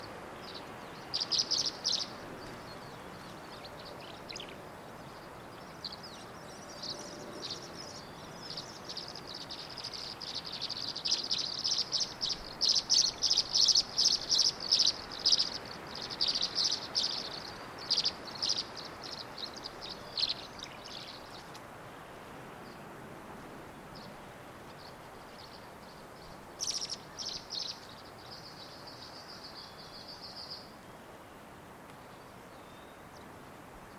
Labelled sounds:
Tree Swallow (Tachycineta bicolor)
- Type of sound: song
- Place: Notre-Dame-de-l'Île-Perrot, Vaudreuil-Soulanges Regional County Municipality, Quebec, Canada
- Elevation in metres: 20
- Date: 2014-05-01 15:56
- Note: Modifications: HPF1000